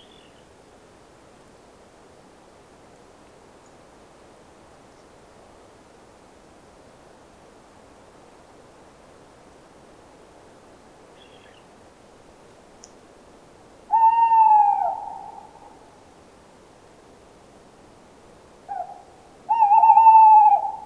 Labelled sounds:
Tawny Owl (Strix aluco)